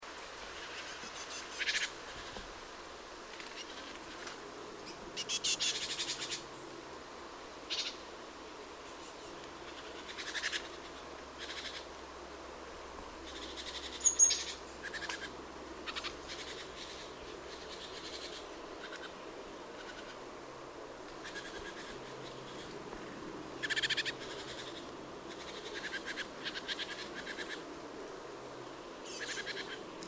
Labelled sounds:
Great Tit (Parus major)
- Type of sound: alarm call
- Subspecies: major
- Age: juvenile
- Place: Rez. Jabłona, Poland
- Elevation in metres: 90
- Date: 2011-07-11 14:30
- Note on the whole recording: Flock of youngs, acompanied and feding by adults, allarm male in 14:00 s - on human